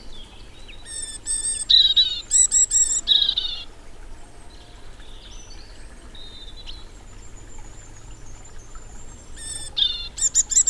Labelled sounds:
European Robin (Erithacus rubecula)
- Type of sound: song